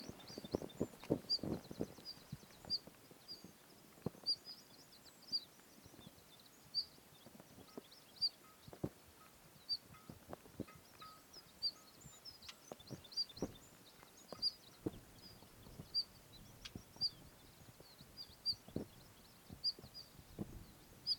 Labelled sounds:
Northern Wheatear (Oenanthe oenanthe)
- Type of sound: alarm call
- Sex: female, male
- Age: adult
- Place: Arrondissement de Brest (near Ushant), Finistere, Brittany, France
- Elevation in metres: 10
- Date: 2023-05-19 07:54
- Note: Nesting bird